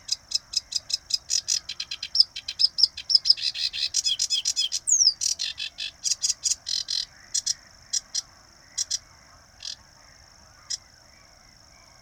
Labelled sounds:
Sedge Warbler (Acrocephalus schoenobaenus)
- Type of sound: song